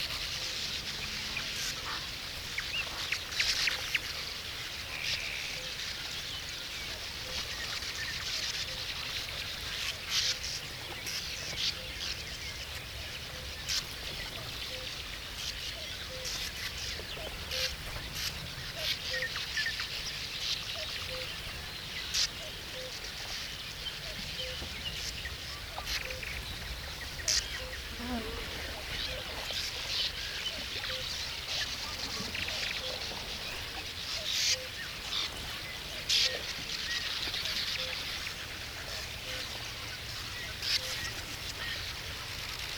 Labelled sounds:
Sand Martin (Riparia riparia)